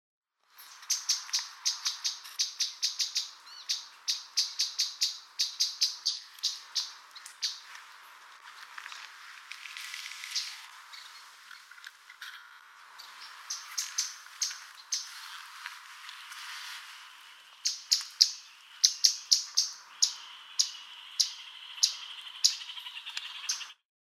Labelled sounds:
South Island Robin (Petroica australis)
- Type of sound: alarm call
- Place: Ulva Island, New Zealand
- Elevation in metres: 50
- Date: 2018-07-03 12:30
- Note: Bird aggressively defending territory. Willing to fly to ground within 1m. High-pass filter applied to remove recorder handling noise